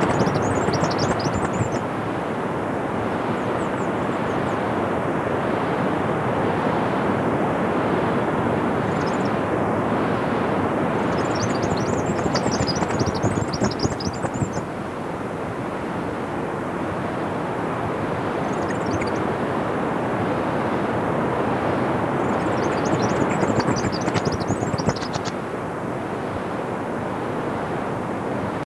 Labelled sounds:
Citrine Warbler (Myiothlypis luteoviridis)
- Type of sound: song